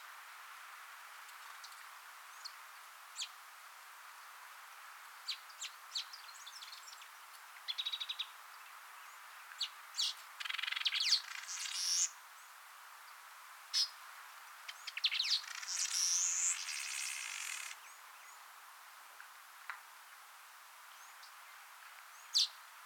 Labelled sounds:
Southern Masked Weaver (Ploceus velatus)